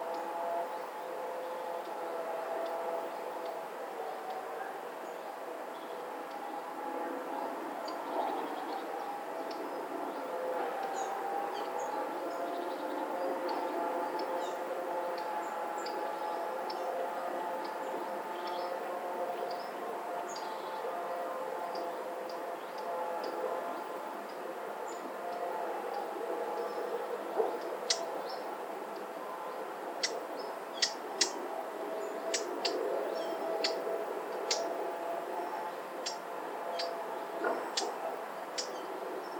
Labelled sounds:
Eurasian Blackcap (Sylvia atricapilla)